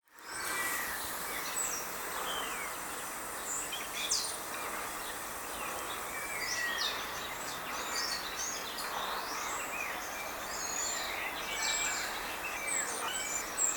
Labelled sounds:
Spotless Starling (Sturnus unicolor)
- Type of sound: call, song, flock
- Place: Rua Francisco Pereira Coutinho, São Vicente, Braga, Portugal
- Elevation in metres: 200
- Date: 2022-02-25 15:56